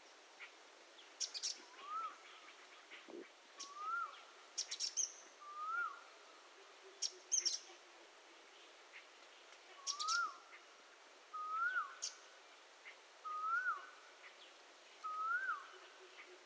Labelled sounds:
Asian Koel (Eudynamys scolopaceus)
- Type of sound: song